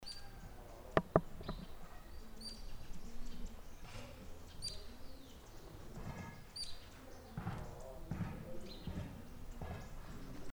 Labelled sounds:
Giant Hummingbird (Patagona gigas)
- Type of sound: call
- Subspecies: peruviana
- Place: Yavi, Jujuy, Argentina
- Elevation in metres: 3500
- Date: 2012-02-14 10:00